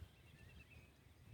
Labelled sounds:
Eurasian Whimbrel (Numenius phaeopus)
- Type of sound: flight call
- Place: Fontainebrux, Jura, Bourgogne-Franche-Comté, France
- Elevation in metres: 200
- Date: 2021-04-30 18:30